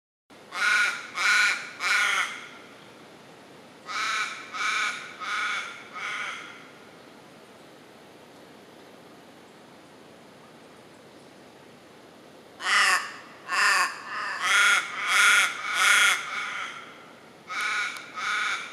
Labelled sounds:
Forest Raven (Corvus tasmanicus)
- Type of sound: call
- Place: Cape Otway, Colac Otway Shire, Victoria, Australia
- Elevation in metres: 220
- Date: 2022-03-10 11:28